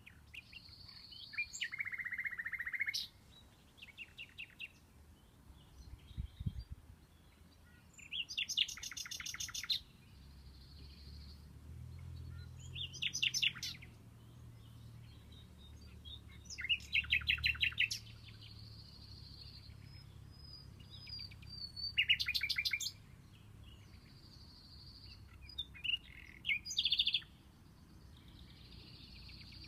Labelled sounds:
Common Nightingale (Luscinia megarhynchos)
- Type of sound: song